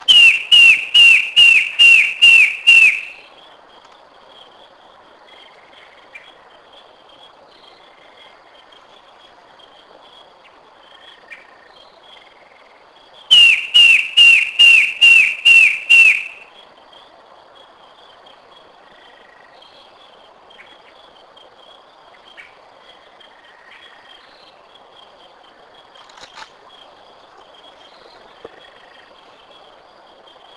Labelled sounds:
Blue-lored Antbird (Percnostola immaculata)
- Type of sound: song
- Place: San Isidro - Andes, Venezuela
- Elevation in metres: 1500